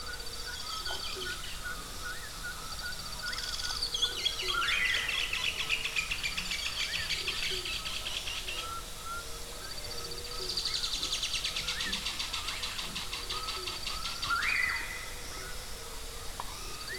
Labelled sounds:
Amazon Kingfisher (Chloroceryle amazona)
- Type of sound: song
- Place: Pantanal, Pixaim area, Mato Grosso, Brazil
- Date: 2005-07-30 06:00
- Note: ID certainty 90%. (Archiv. tape 377 side B track 39 seq. A)